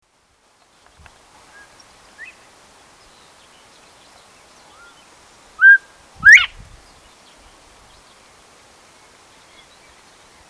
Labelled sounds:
Northern Bobwhite (Colinus virginianus)
- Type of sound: song
- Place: Petrinje, Hrpelje - Kozina, Sežana, Slovenia
- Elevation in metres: 440
- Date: 2020-06-11 15:00